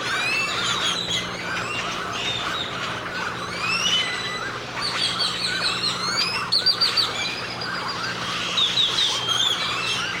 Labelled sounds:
Great-tailed Grackle (Quiscalus mexicanus)
- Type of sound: song